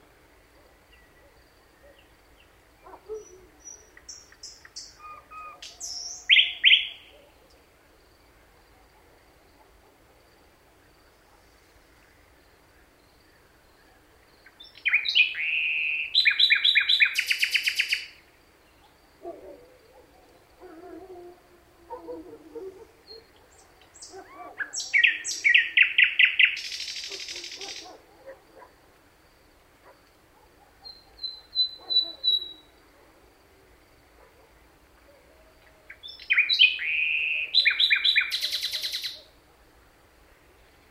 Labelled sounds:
Common Nightingale (Luscinia megarhynchos)
- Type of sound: song